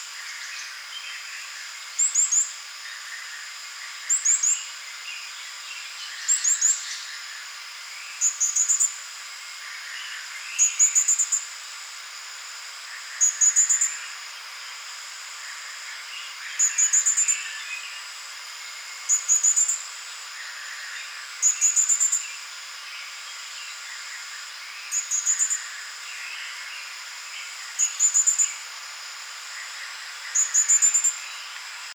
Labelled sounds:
Chestnut-bellied Tit (Sittiparus castaneoventris)
- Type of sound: song